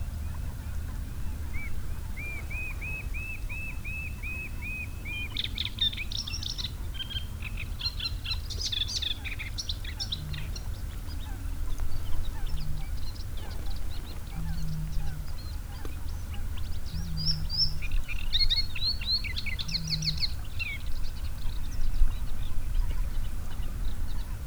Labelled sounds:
Moustached Warbler (Acrocephalus melanopogon)
- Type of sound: song